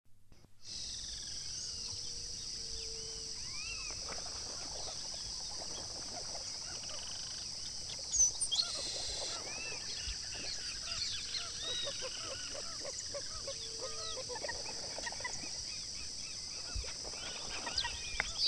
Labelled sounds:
Chestnut-capped Blackbird (Chrysomus ruficapillus)
- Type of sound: call, song
- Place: Reserva Ecológica de Guapiaçu, RJ, Brazil
- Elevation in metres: 30
- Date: 2006-10-16 07:10